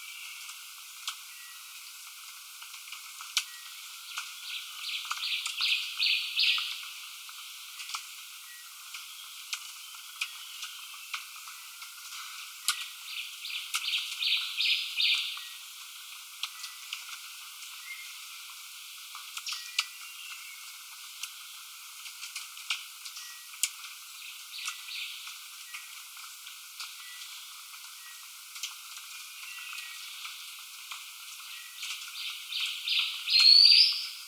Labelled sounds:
Evergreen Forest Warbler (Bradypterus lopezi)
- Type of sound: song